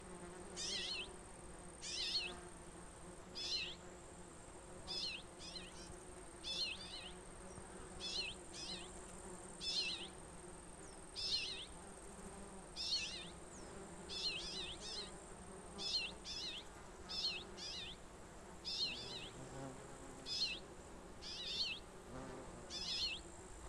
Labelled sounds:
Common Rosefinch (Carpodacus erythrinus)
- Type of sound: alarm call
- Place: Biebrza River Valley, Grzybek, Poland
- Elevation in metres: 100
- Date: 2021-07-14 18:00